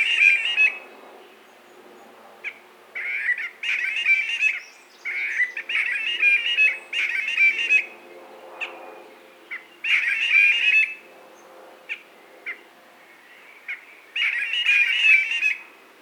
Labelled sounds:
Reunion Bulbul (Hypsipetes borbonicus)